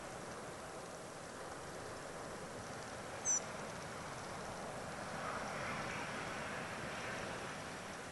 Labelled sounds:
Spotted Flycatcher (Muscicapa striata)
- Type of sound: nocturnal flight call
- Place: Coddstown, Wexford, County Wexford, Ireland
- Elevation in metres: 0
- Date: 2022-05-14 02:00